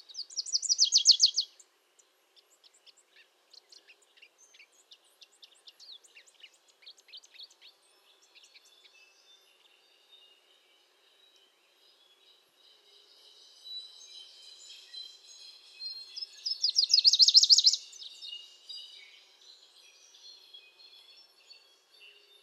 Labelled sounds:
Slate-throated Whitestart (Myioborus miniatus)
- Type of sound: song